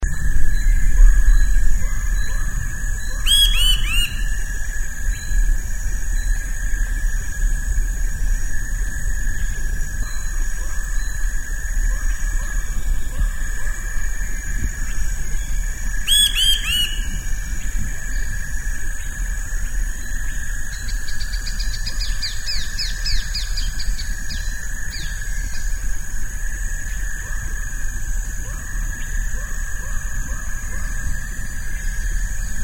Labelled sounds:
Crimson-winged Woodpecker (Picus puniceus)
- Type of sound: call
- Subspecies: observandus
- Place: Johor, Panti Forest Reserve, Bunker Trail, Malaysia
- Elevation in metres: 20
- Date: 2010-10-23 17:32